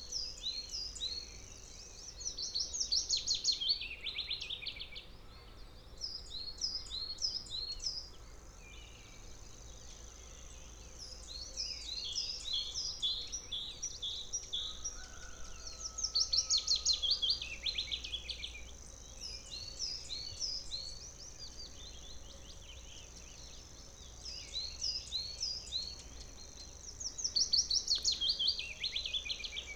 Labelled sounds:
Common Grasshopper Warbler (Locustella naevia)
- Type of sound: song